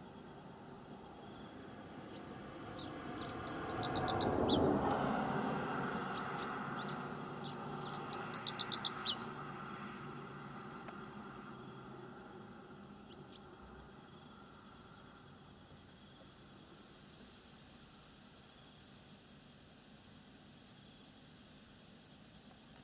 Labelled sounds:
Horsfield's Bush Lark (Mirafra javanica)
- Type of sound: song